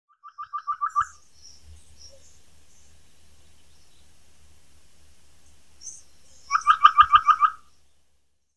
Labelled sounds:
Slender-billed Scimitar Babbler (Pomatorhinus superciliaris)
- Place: Senchal Forest, Darjeeling, West Bengal, India
- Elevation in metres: 2500
- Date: 2021-09-27 10:00